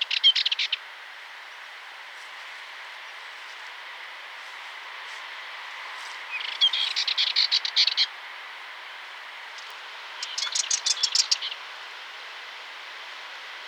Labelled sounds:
Dartford Warbler (Curruca undata)
- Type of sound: song